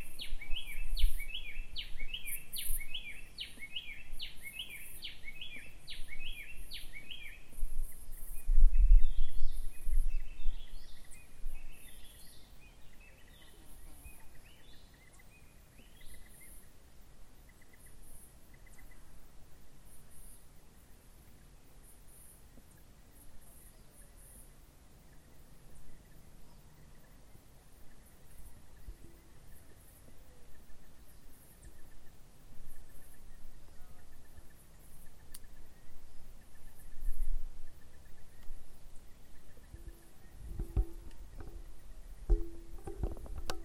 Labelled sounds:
Grey-breasted Wood Wren (Henicorhina leucophrys)
- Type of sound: song